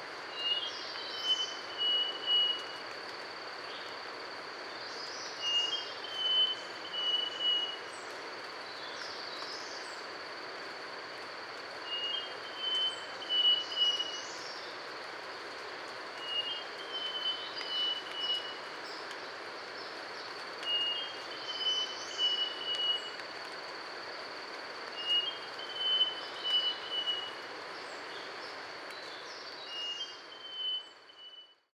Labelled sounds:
Slaty Robin (Peneothello cyanus)
- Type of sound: song